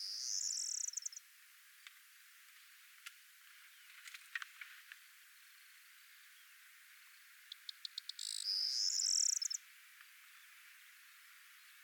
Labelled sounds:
Corn Bunting (Emberiza calandra)
- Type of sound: song